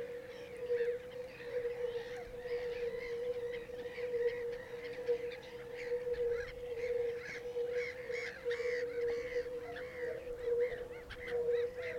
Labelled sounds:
Black-headed Gull (Chroicocephalus ridibundus)